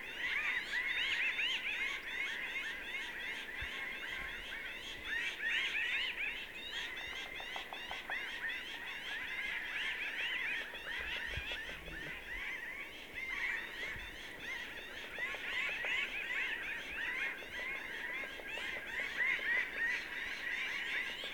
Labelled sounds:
Pinyon Jay (Gymnorhinus cyanocephalus)
- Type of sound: call